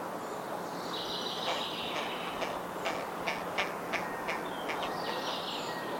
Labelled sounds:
Grey Heron (Ardea cinerea)
- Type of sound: call
- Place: Monza, Provincia di Monza e della Brianza, Lombardia, Italy
- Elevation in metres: 103
- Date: 2020-03-07 08:30